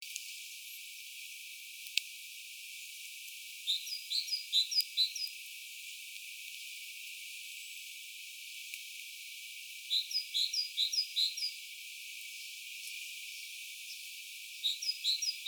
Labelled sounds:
Great Tit (Parus major)
- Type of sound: song
- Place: Abchasia, Pizunda, Georgia
- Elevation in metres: 80
- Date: 2014-08-24 11:30